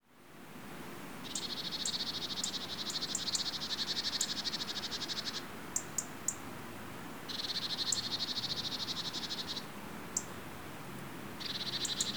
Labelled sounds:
Marsh Tit (Poecile palustris)
- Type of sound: alarm call, call
- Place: Gemeinde Schlins (near Schlins), Feldkirch, Vorarlberg, Austria
- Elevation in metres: 550
- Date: 2021-12-17 12:00
- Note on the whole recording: ZOOM H4n pro (+Windshield) hidden on the ground, garden, forest edge